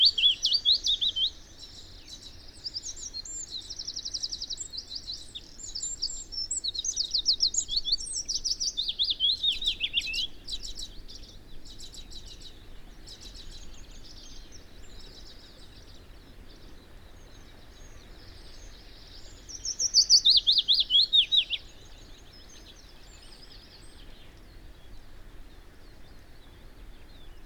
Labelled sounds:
Willow Warbler (Phylloscopus trochilus)
- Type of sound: song
- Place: Argyll and Bute, Scotland, United Kingdom
- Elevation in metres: 30
- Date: 2018-05-22 07:21